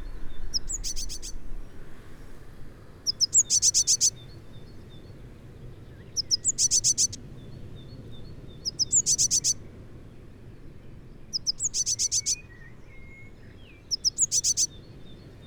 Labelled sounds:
Eurasian Blue Tit (Cyanistes caeruleus)
- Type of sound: song